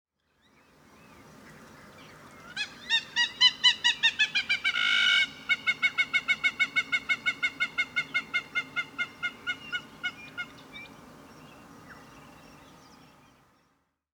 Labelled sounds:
Hamerkop (Scopus umbretta)
- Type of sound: call
- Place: Manyeleti Game Reserve, South Africa
- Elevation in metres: 360
- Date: 2023-08-31 07:30